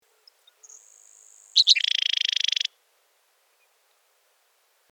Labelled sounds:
Eastern Meadowlark (Sturnella magna)
- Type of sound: call
- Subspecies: lilianae
- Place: San Rafael Grasslands, Santa Cruz Co., Arizona, United States
- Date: 2009-06-02 09:00
- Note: rattle call